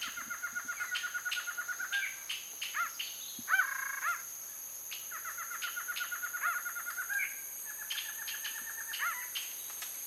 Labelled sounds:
Black-crowned Antshrike (Thamnophilus atrinucha)
- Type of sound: song